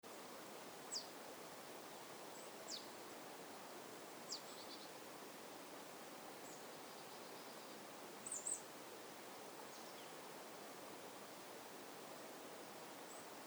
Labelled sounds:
Marsh Tit (Poecile palustris)
- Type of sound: call
- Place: Bobingen / Schwettinger -in Bayern, Germany
- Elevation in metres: 516
- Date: 2018-11-10 11:30
- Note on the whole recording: at a little pond at the edge of farmfields ....to mixed forest -- ..recorder was fastened at a laying deadwood place: (( weiherWWNerdbeerfelAmO-ufer1 )) ..this is 30 m beneath: ((place : kusaPOLE-WmitteBUREareal1-A )) .. all birds at this ...and near this... pond in this month -11 2018- now hear here